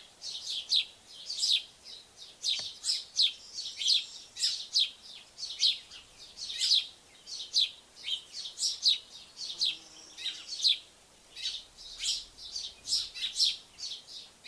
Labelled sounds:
House Sparrow (Passer domesticus)